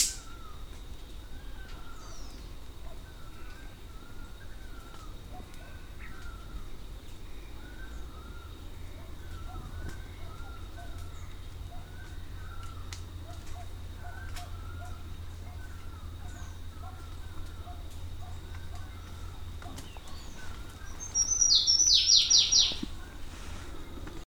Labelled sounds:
Flavescent Warbler (Myiothlypis flaveola)
- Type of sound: song